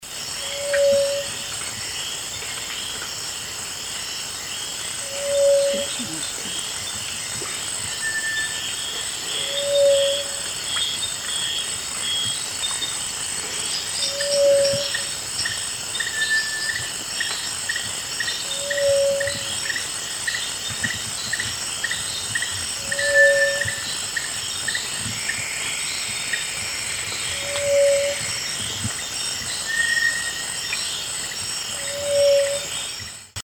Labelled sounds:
Grey-fronted Dove (Leptotila rufaxilla)
- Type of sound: song
- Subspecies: dubusi
- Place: Sucumbíos: 'Sacha Lodge', n bank Río Napo, Ecuador
- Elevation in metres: 230
- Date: 1995-01-11 17:45